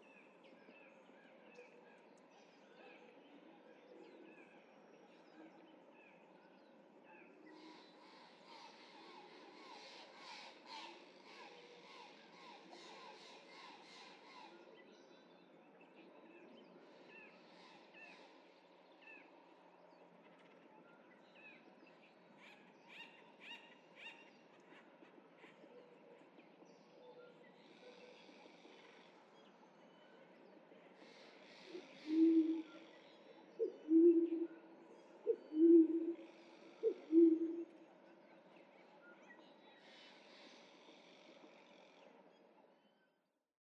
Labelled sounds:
Band-tailed Pigeon (Patagioenas fasciata)
- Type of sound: song